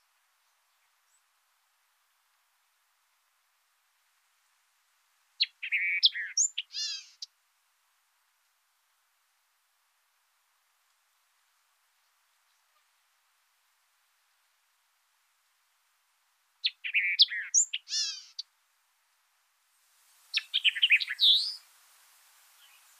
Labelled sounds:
Thick-billed Vireo (Vireo crassirostris)
- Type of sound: song